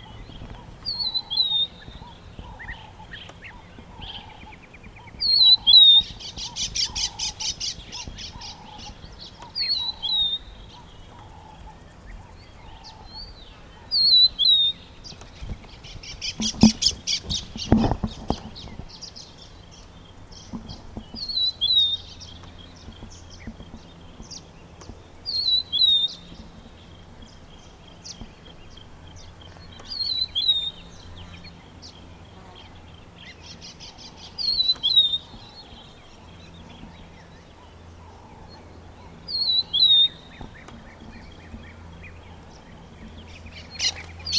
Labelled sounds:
Rufous-naped Lark (Mirafra africana)
- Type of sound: call